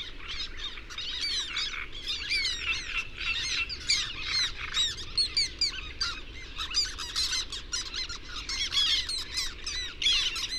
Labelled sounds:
Black Tern (Chlidonias niger)